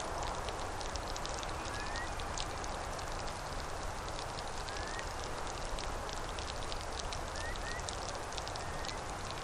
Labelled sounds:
Eurasian Curlew (Numenius arquata)
- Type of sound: flight call, nocturnal flight call
- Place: Arrondissement de Vannes (near Sérent), Morbihan, Brittany, France
- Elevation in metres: 60
- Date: 2024-03-03 23:00